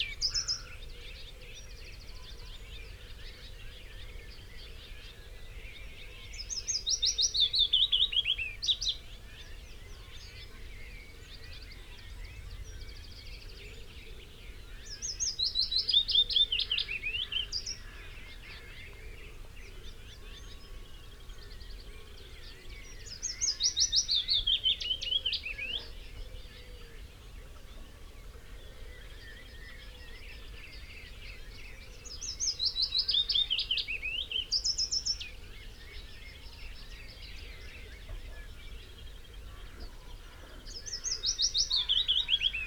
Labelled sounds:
Willow Warbler (Phylloscopus trochilus)
- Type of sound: song